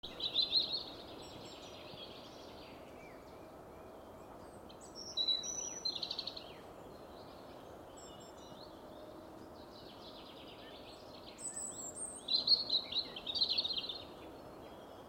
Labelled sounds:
European Robin (Erithacus rubecula)
- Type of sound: song
- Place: Weitmannsee -Süd - bei Kissing, Germany
- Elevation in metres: 502
- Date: 2011-03-24
- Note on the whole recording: in a lakeside forest